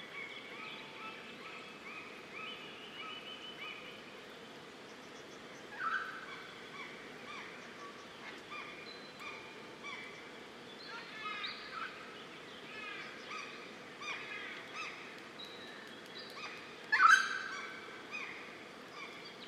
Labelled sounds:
Noisy Friarbird (Philemon corniculatus)